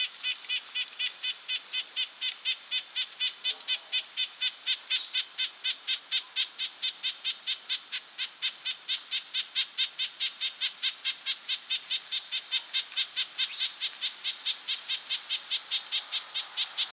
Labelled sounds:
Red-breasted Nuthatch (Sitta canadensis)
- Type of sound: call
- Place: Lafayette, Boulder, Colorado, United States
- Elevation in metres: 1600
- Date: 2017-11-20 08:21
- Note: Presumed male by extensive dark orange below